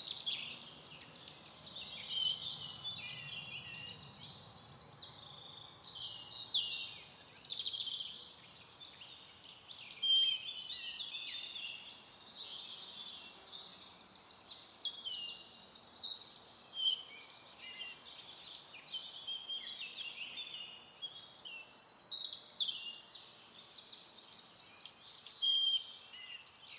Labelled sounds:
Collared Flycatcher (Ficedula albicollis)